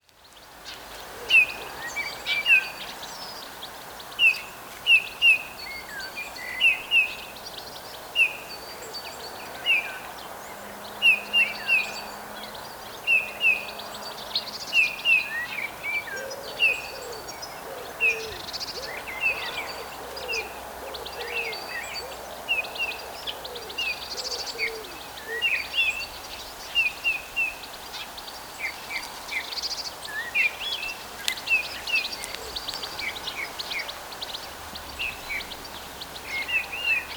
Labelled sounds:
Eurasian Bullfinch (Pyrrhula pyrrhula)
- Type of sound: song
- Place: Viborg, Viborg Municipality, Central Denmark Region, Denmark
- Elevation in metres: 40
- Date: 2022-03-14 16:44